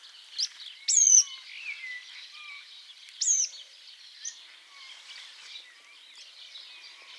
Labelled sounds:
Red-throated Pipit (Anthus cervinus)
- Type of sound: flight call
- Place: Ersa, Haute-Corse, Corsica, France
- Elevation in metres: 0
- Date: 2019-04-15 07:00